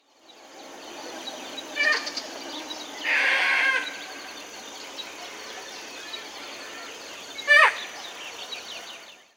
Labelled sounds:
Little Corella (Cacatua sanguinea)
- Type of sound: flight call
- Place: Kakadu National Park (near Kakadu), Northern Territory, Australia
- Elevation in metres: 10
- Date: 2012-08-15 07:00